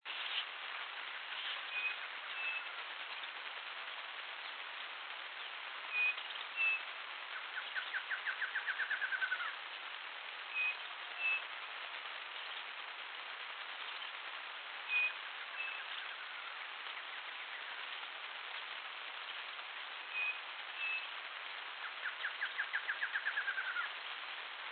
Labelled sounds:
Striped Cuckoo (Tapera naevia)
- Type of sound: song
- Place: Bocas de Anamichu, Planadas, Tolima, Colombia
- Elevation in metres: 1100
- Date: 2008-06-08 06:30